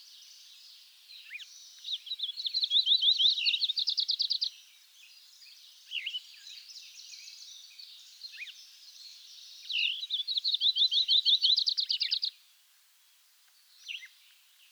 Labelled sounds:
Painted Whitestart (Myioborus pictus)